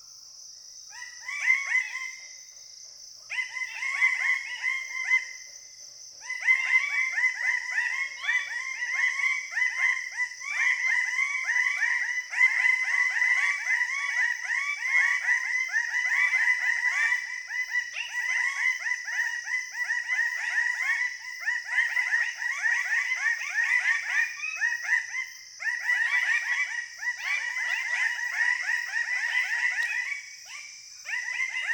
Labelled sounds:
Red Bird-of-paradise (Paradisaea rubra)
- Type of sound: song